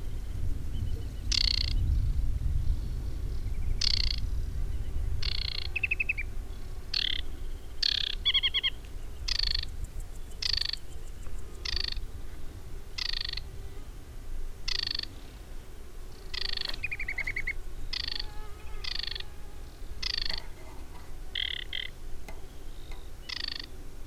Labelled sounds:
Aquatic Warbler (Acrocephalus paludicola)
- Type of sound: song